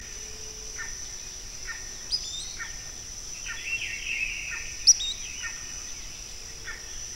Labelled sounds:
Spotted Sandpiper (Actitis macularius)
- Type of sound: call
- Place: Sao Francisco do Conde, Bahia, Brazil
- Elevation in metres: 0
- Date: 2004-02-07 05:30
- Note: ID certainty 100%. (Archiv. tape 309 side A track 23 seq. A)